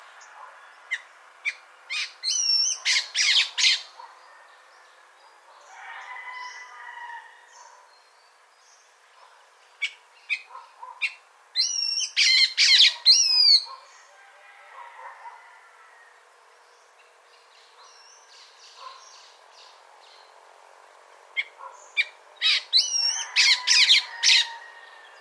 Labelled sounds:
Streak-breasted Bulbul (Hypsipetes siquijorensis)
- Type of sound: song
- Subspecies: siquijorensis
- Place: San Juan, Siquijor, Central Visayas, Philippines
- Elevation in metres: 10
- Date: 2016-05-19 06:30